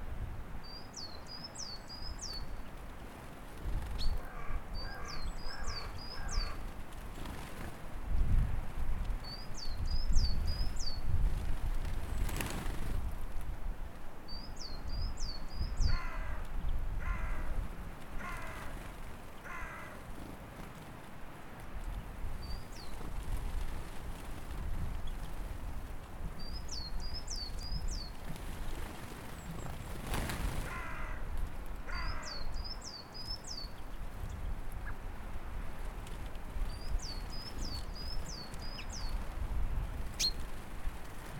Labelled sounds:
Coal Tit (Periparus ater)
- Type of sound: song